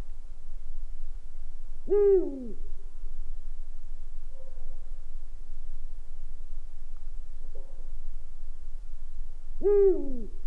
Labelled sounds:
Eurasian Eagle-Owl (Bubo bubo)
- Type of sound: song